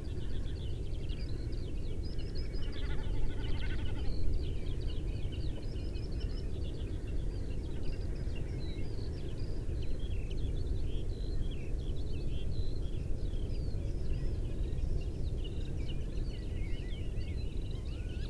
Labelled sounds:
Common Snipe (Gallinago gallinago)